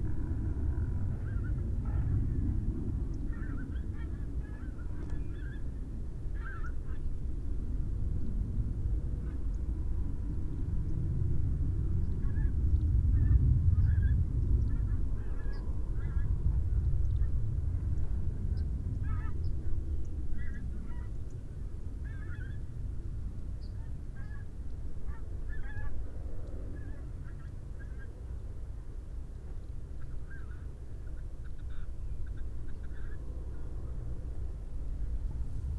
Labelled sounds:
Pink-footed Goose (Anser brachyrhynchus)